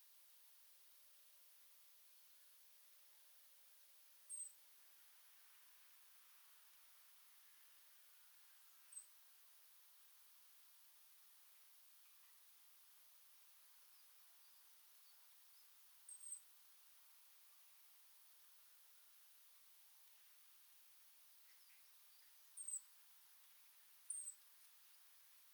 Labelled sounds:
Eurasian Blue Tit (Cyanistes caeruleus)
- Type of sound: alarm call